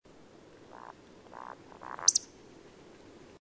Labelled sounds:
Eurasian Woodcock (Scolopax rusticola)
- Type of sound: call, flight call, song
- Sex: male
- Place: Knyszyn Forest (near Łukiany), Podlaskie Voivodeship, Poland
- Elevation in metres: 140
- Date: 2014-04-19 20:30
- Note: habitat: forest clearcut in temperate coniferous forest